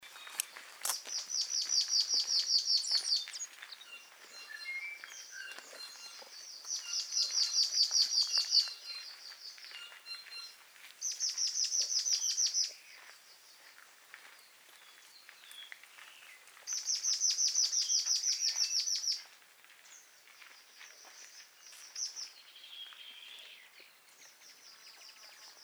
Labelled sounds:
Whitehead (Mohoua albicilla)
- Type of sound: call, song
- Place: Tiritiri Matangi Island, New Zealand
- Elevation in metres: 60
- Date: 2015-11-25 12:00
- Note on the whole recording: Natural vocalizations from several unseen birds in understory of native forest edge